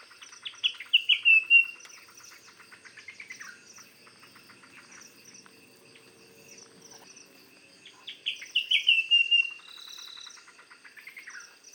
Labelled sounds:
Puvel's Illadopsis (Illadopsis puveli)
- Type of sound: song